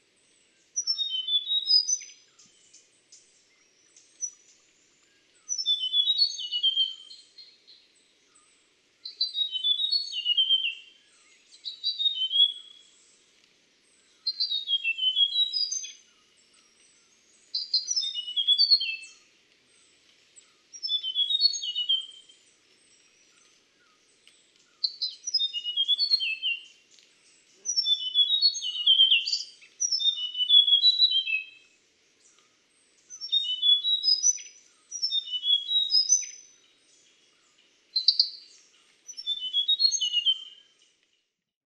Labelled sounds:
Tickell's Blue Flycatcher (Cyornis tickelliae)